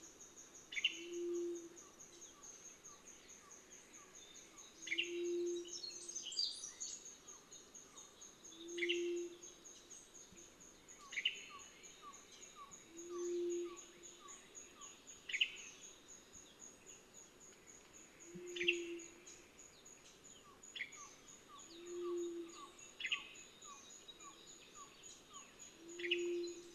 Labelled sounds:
White-faced Quail-Dove (Zentrygon albifacies)
- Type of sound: song